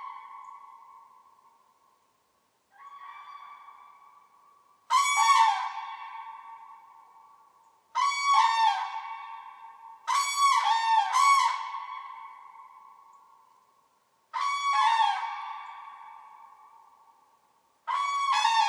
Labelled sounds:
Common Crane (Grus grus)
- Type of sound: call